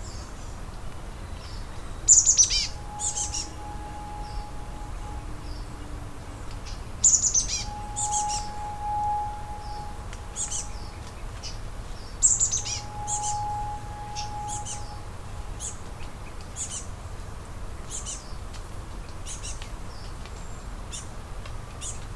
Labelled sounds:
Chestnut-backed Chickadee (Poecile rufescens)
- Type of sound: call